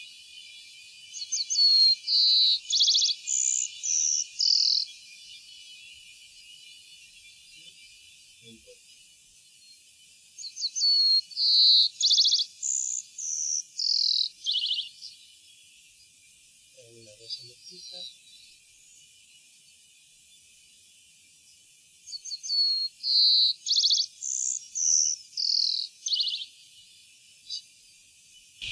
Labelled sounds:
Plumbeous Sierra Finch (Geospizopsis unicolor)
- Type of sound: song